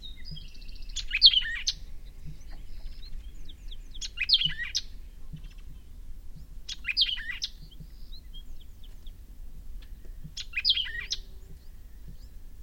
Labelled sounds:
White-eyed Vireo (Vireo griseus)
- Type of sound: song
- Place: General Bravo, Nuevo León, Mexico
- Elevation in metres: 260
- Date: 2017-07-16 09:00